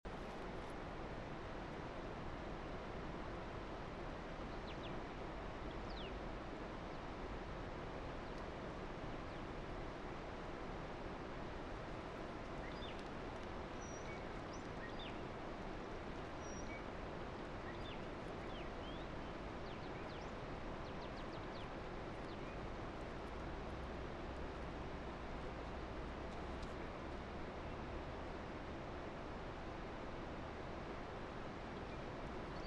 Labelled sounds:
Scrub Blackbird (Dives warczewiczi)
- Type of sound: song
- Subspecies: kalinowskii
- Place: Santa Eulalia, Peru
- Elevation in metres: 1500
- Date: 2016-07-30 17:30